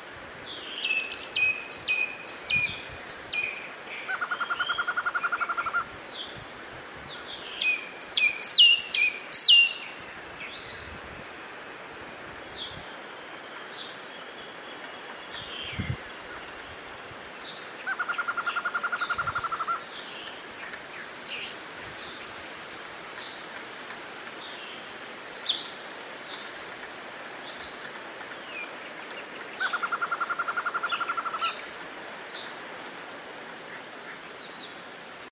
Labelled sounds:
Collared Antshrike (Thamnophilus bernardi)
- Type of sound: song